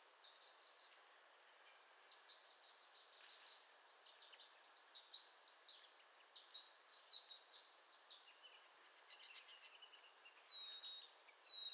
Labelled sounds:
Eared Quetzal (Euptilotis neoxenus)